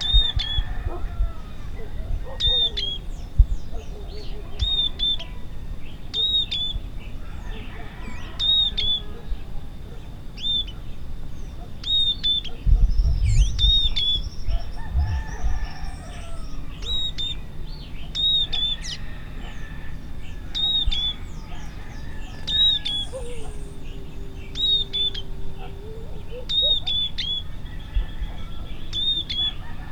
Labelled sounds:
Southern Beardless Tyrannulet (Camptostoma obsoletum)
- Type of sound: song